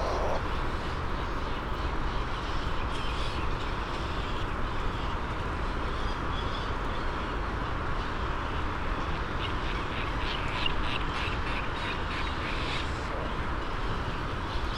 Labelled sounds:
Bonin Petrel (Pterodroma hypoleuca)